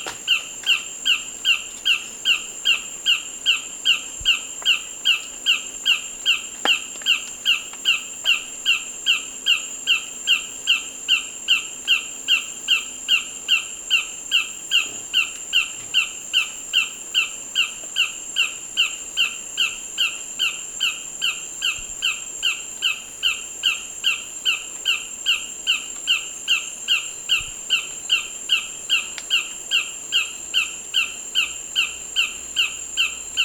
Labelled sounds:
Choco Tapaculo (Scytalopus chocoensis)
- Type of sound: song